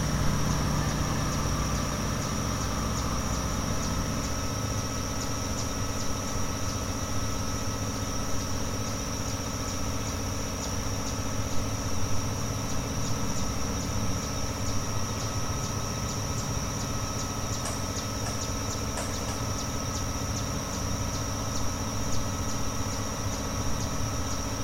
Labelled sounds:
American Yellow Warbler (Setophaga aestiva)
- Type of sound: call